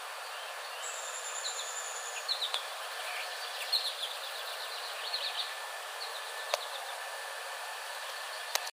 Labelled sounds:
American Goldfinch (Spinus tristis)
- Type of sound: flight call
- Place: Dover, Kent County, Delaware, United States
- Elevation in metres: 10
- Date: 2016-06-20 11:00